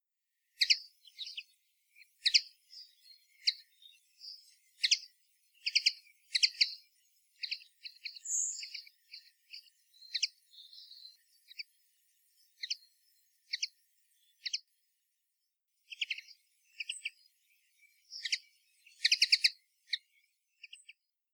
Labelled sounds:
Common Linnet (Linaria cannabina)
- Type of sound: call, flight call
- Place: Essen-Werden, Ruhrgebiet, Nordrhein-Westfalen, Germany
- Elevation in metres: 110
- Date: 2016-04-24 18:41